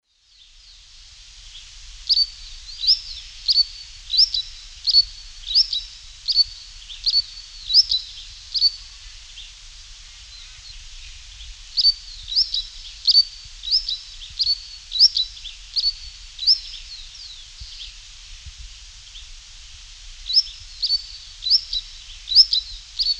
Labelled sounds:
Patagonian Sierra Finch (Phrygilus patagonicus)
- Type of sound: song
- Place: PN Lanin, Neuquen, Argentina
- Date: 2003-02-02